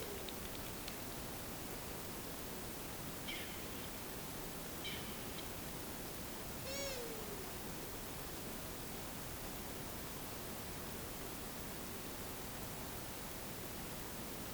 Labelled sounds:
Grey Partridge (Perdix perdix)